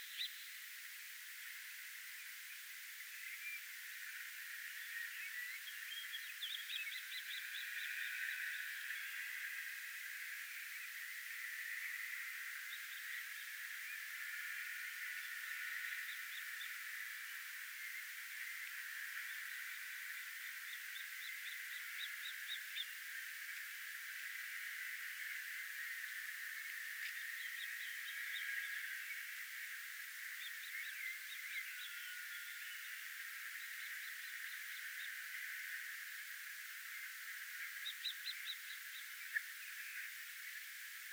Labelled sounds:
Common Kestrel (Falco tinnunculus)
- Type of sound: flight call